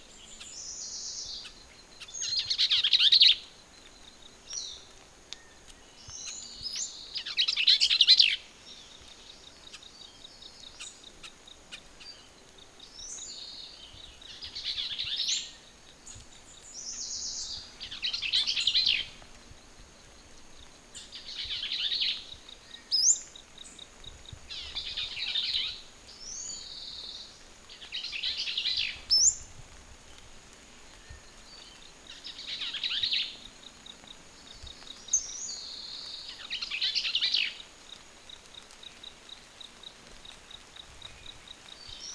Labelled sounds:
Pacific-slope Flycatcher (Empidonax difficilis)
- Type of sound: call